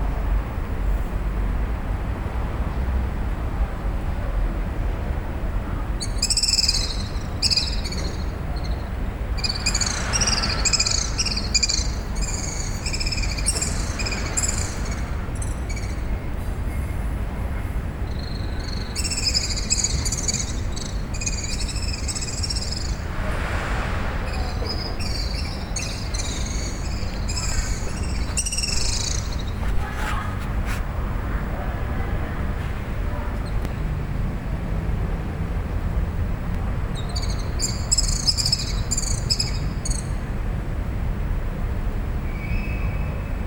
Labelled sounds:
House Swift (Apus nipalensis)
- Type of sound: flight call
- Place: central Dujiangyan, Sichuan, China
- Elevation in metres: 700
- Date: 2017-07-17 21:30